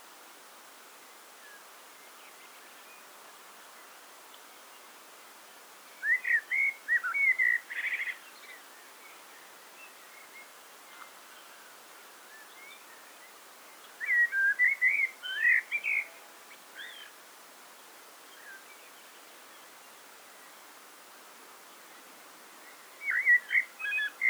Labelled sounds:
Common Blackbird (Turdus merula)
- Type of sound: song